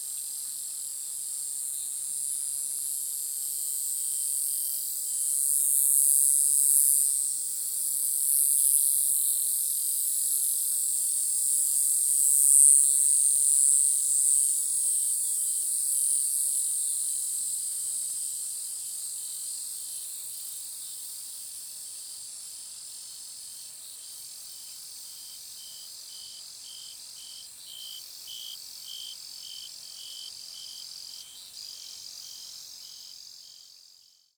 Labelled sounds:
Pseudorhynchus crassiceps
- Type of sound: calling song